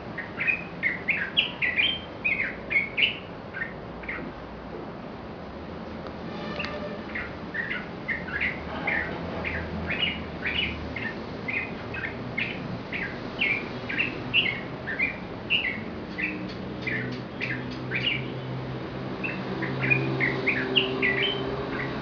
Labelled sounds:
Yellow-vented Bulbul (Pycnonotus goiavier)
- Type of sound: song